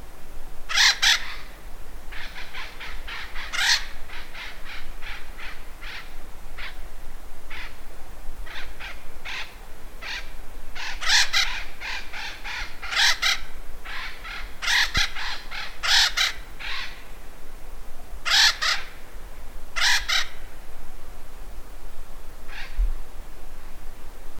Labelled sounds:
Acorn Woodpecker (Melanerpes formicivorus)
- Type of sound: call